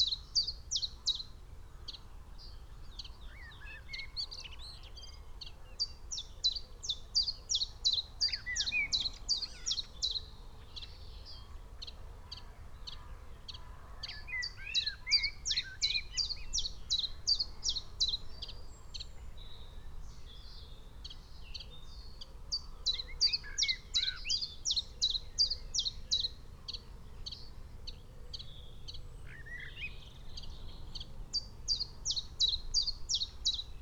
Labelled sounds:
Common Chiffchaff (Phylloscopus collybita)